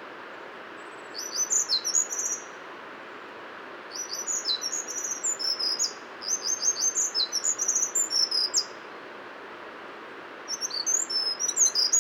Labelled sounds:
Plumbeous Water Redstart (Phoenicurus fuliginosus)
- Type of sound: song